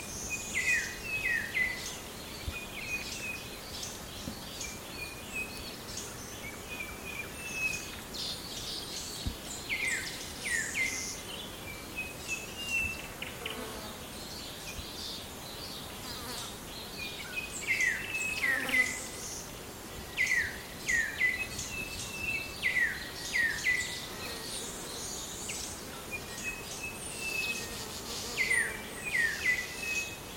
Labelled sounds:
African Emerald Cuckoo (Chrysococcyx cupreus)
- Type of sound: song
- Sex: male, uncertain
- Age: adult
- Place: Mutulanganga area, Southern province, Zambia
- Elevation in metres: 440
- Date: 2019-01-06 08:00
- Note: Persistent calls given from the canopy of thicket